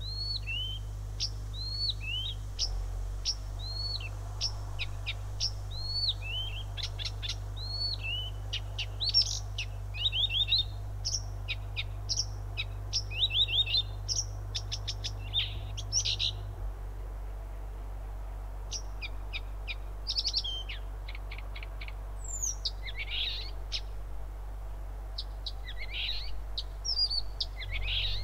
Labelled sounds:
Blyth's Reed Warbler (Acrocephalus dumetorum)